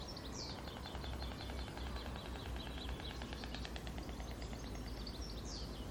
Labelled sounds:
White Stork (Ciconia ciconia)
- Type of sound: song
- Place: Peine (near Edemissen), Niedersachsen, Germany
- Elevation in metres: 60
- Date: 2021-05-16 19:34
- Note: Tascam DR-05X - recording not modified. Nesting place provided by farmer